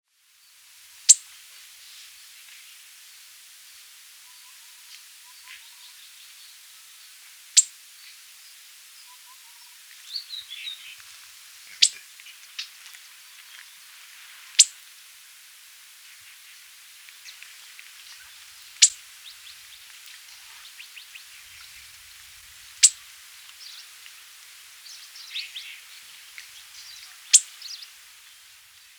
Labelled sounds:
Sri Lanka Bush Warbler (Elaphrornis palliseri)
- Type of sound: call
- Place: Horton Plains, Sri Lanka
- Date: 2003-01-01